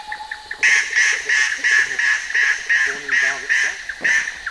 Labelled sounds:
Bornean Treepie (Dendrocitta cinerascens)
- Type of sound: alarm call, call
- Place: Bakalalan, Sarawak, Borneo, Malaysia
- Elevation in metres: 1200
- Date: 2014-11-04 09:30